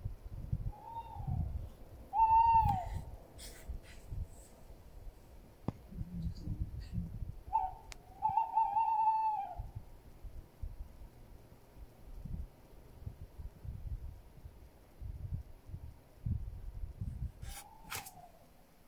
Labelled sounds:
Tawny Owl (Strix aluco)
- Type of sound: call